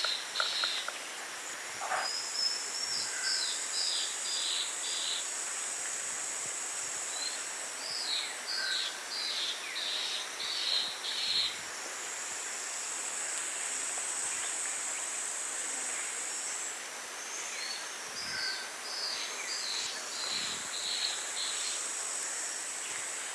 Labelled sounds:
Scaled Antbird (Drymophila squamata)
- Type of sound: song